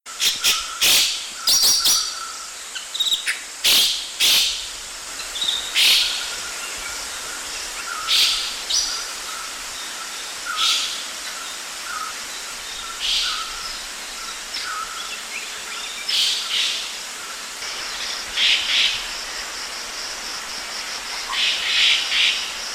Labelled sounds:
Sri Lanka Blue Magpie (Urocissa ornata)
- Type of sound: call
- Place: Martin's Lodge area, Sri Lanka
- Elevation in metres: 440
- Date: 2007-03-08 09:00
- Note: Up to 7 birds together in trees, right below old entrance gate to Sinharaja reserve